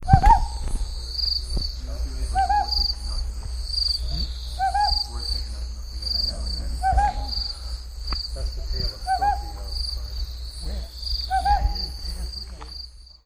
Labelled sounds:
Ryukyu Scops Owl (Otus elegans)
- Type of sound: song
- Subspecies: elegans
- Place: Yamato, Kagoshima, Japan
- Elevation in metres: 280
- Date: 2014-08-28 20:30